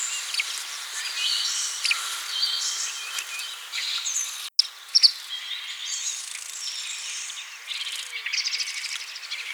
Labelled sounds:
White Wagtail (Motacilla alba)
- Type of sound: alarm call
- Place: Włodawa (near Żłobek), włodawski, lubelskie, Poland
- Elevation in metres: 160
- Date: 2019-03-21 09:00